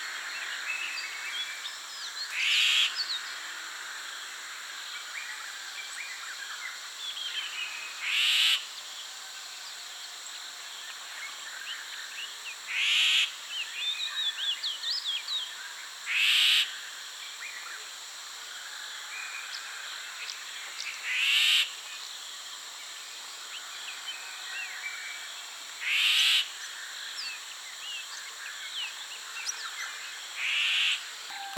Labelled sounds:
Waller's Starling (Onychognathus walleri)
- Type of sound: call